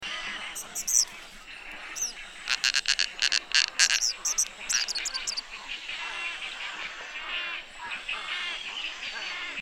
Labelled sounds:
Snail Kite (Rostrhamus sociabilis)
- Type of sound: call
- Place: Pouratis Pond, Everglades National Park, Miami-Dade Co., Florida, United States
- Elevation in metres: 0
- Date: 2012-05-18 17:30